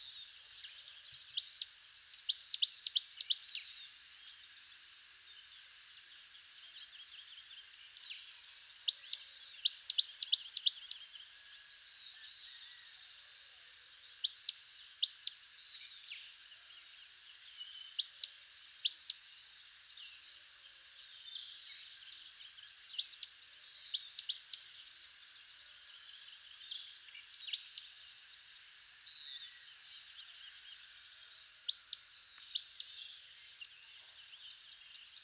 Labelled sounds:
Bridled Sparrow (Peucaea mystacalis)
- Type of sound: song
- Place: San Pablo Etla, Oaxaca, Mexico
- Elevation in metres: 1700
- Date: 2021-06-04 07:30